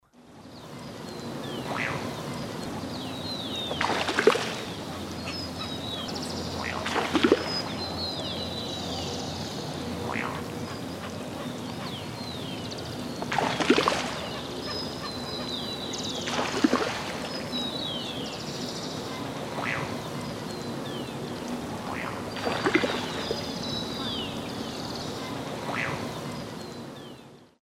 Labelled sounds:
Andean Duck (Oxyura ferruginea)
- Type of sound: display sounds
- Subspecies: ferruginea
- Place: Chimborazo: Laguna de Colta, Ecuador
- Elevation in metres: 3300
- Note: Moore et al. 2013: Bird Sounds of Ecuador DVD Displaying drake submerging head and flapping wings